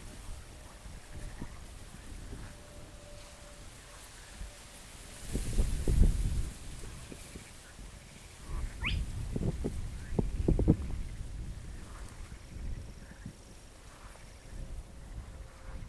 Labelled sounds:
Spotted Crake (Porzana porzana)
- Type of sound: song